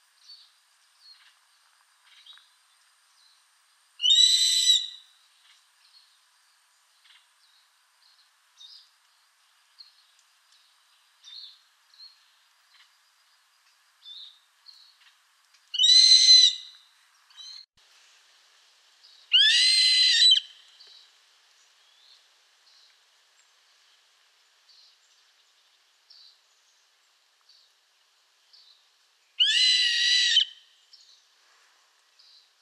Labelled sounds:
Zone-tailed Hawk (Buteo albonotatus)
- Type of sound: call